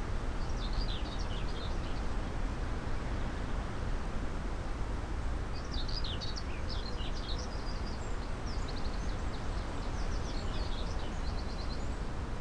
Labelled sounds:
Common Chiffchaff (Phylloscopus collybita)